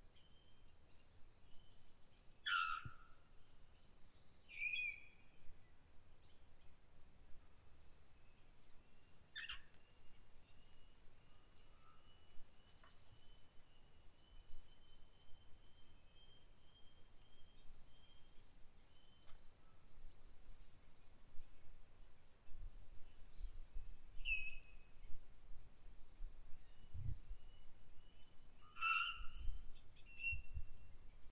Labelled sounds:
Three-wattled Bellbird (Procnias tricarunculatus)